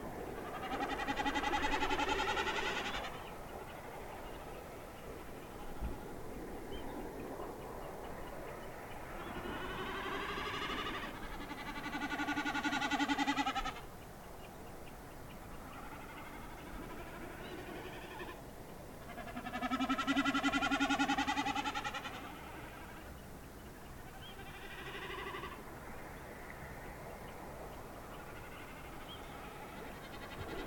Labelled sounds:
Common Snipe (Gallinago gallinago)